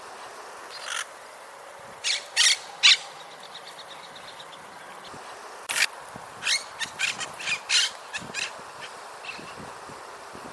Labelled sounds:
Monk Parakeet (Myiopsitta monachus)
- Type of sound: call
- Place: Casa de Campo, Madrid, Spain
- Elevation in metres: 600
- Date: 2009-05-11
- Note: One perched bird and anothers 3-4 flying